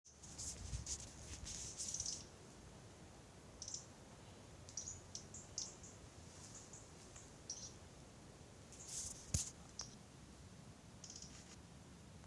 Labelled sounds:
Red-breasted Flycatcher (Ficedula parva)
- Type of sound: alarm call, call
- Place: Arrondissement de Brest (near Ouessant), Finistère, Bretagne, France
- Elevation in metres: 20
- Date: 2021-10-24 13:30